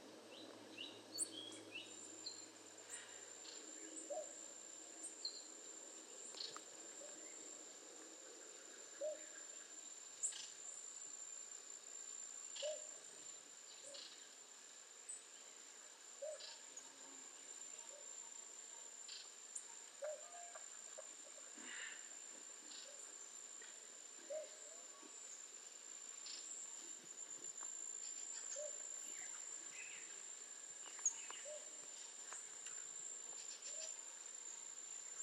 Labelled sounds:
Russet-crowned Motmot (Momotus mexicanus)
- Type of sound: call